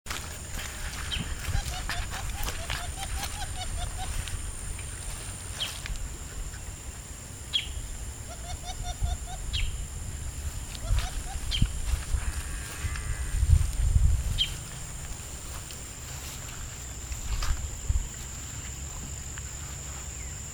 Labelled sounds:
Wattled Jacana (Jacana jacana)
- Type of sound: song
- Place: Coloso, Sucre, Montes de Maria, Colombia
- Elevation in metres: 300
- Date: 2011-08-08 08:00